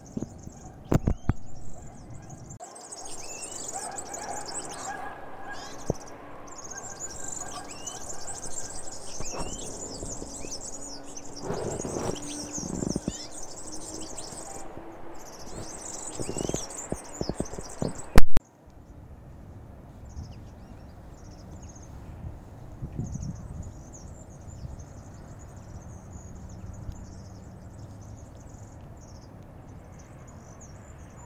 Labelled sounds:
European Serin (Serinus serinus)
- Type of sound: song